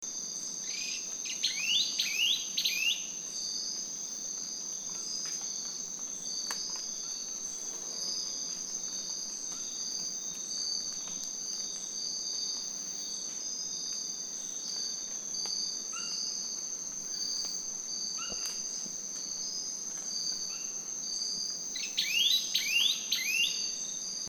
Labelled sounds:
Black-capped Foliage-gleaner (Philydor atricapillus)
- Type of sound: song
- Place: RPPN Estação Veracel, Porto Seguro, Bahia, Brazil
- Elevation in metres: 90
- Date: 2017-03-31 06:30
- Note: FCF2045 - Fonoteca Casa da Floresta